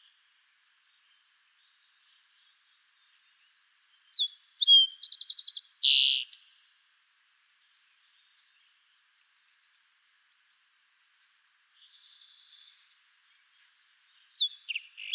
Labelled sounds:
Green-tailed Towhee (Pipilo chlorurus)
- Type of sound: song